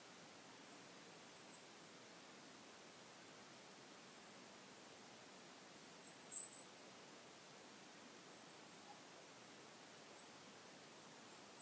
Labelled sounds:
Goldcrest (Regulus regulus)
- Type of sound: call